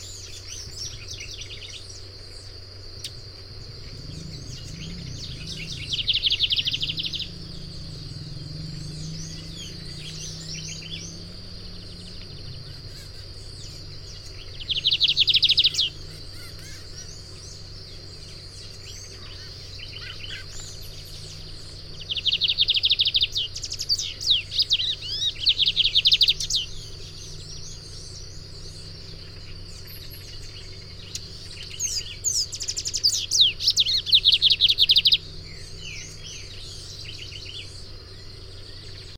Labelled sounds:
Lined Seedeater (Sporophila lineola)
- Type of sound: song